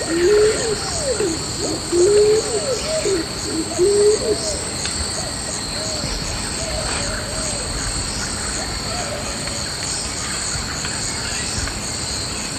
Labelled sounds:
Scaled Pigeon (Patagioenas speciosa)
- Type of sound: song